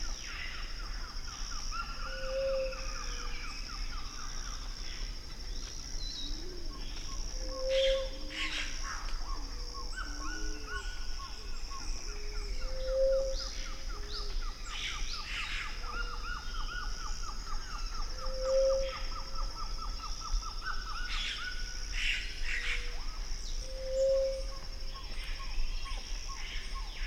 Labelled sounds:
Grey-fronted Dove (Leptotila rufaxilla)
- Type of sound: song
- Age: adult
- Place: Area Protegida y Reserva Natural Aquicuana, Bolivia
- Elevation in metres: 140
- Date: 2021-08-18 07:11